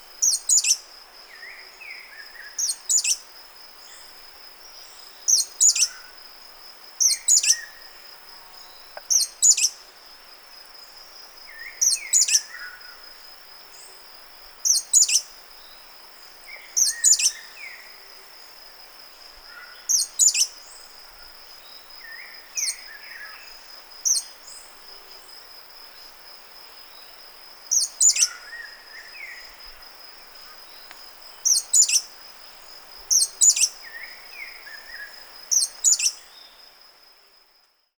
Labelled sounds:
Scale-throated Hermit (Phaethornis eurynome)
- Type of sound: canto